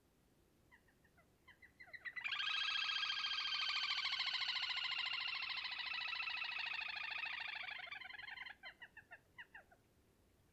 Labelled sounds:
Little Grebe (Tachybaptus ruficollis)
- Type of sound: duet, song
- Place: Holeby, Lolland Municipality, Region Zealand, Denmark
- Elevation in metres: 10
- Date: 2023-05-26 03:00